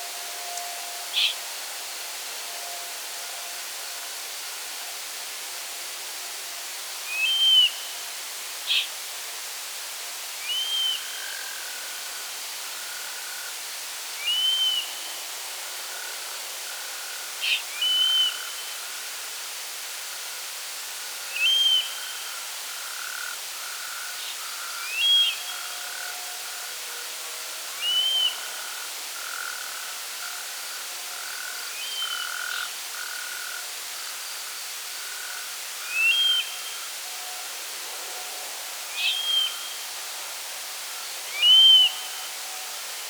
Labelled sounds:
Eurasian Stone-curlew (Burhinus oedicnemus)